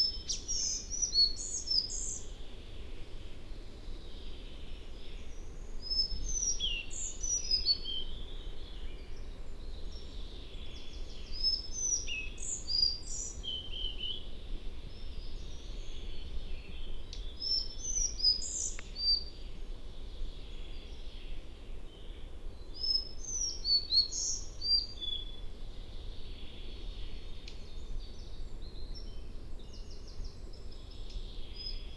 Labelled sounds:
Collared Flycatcher (Ficedula albicollis)